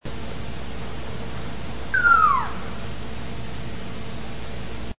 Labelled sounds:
Black-headed Berryeater (Carpornis melanocephala)
- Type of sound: call
- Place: Estação Ecológica de Murici, Alagoas, Brazil
- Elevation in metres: 550
- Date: 2003-09-23